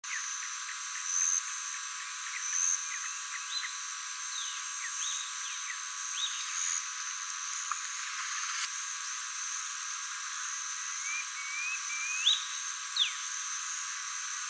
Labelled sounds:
Pale-bellied Mourner (Rhytipterna immunda)
- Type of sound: song
- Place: Bagre, State of Pará, Brazil
- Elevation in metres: 20
- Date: 2015-07-01 09:30
- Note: Edge of campina, near Jacundá River. Archive filtered and edited